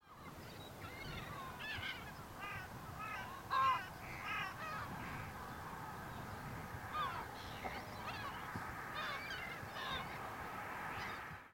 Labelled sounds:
Lesser Black-backed Gull (Larus fuscus)
- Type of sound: call, flight call
- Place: Coruche, Coruche, Santarém District, Portugal
- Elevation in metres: 20
- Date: 2021-12-03 16:00